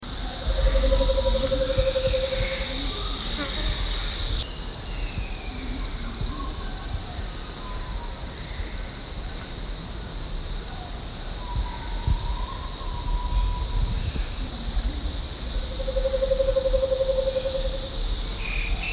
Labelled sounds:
Curl-crested Manucode (Manucodia comrii)
- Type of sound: song
- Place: D'Entrecasteaux Archipelago, Fergusson, Nade, Papua New Guinea
- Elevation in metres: 20